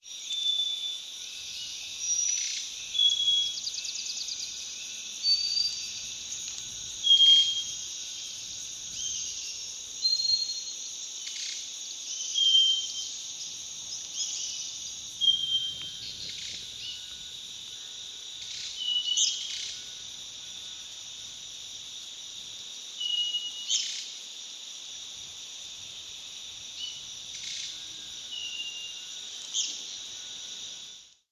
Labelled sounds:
Southern Nightingale-Wren (Microcerculus marginatus)
- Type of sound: song
- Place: Tarapoto tunnel road, San Martín, Peru
- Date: 2008-01-03 10:15
- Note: ID certainty 100%. (Archiv. tape 525 side A track 131 seq. A)